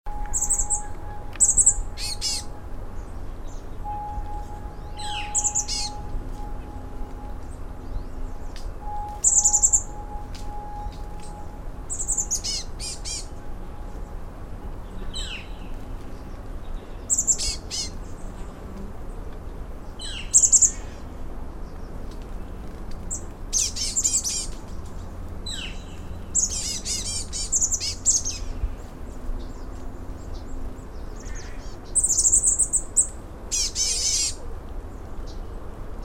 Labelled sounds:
Chestnut-backed Chickadee (Poecile rufescens)
- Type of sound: call
- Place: Rocky Point Bird Observatory, Metchosin, Vancouver Island, BC, Canada
- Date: 2012-08-13 09:30
- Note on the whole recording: flock of 9 CBCH agitated, mobbing me. Recorded on a Marantz PMD661 recorder using a Sennheiser ME66 microphone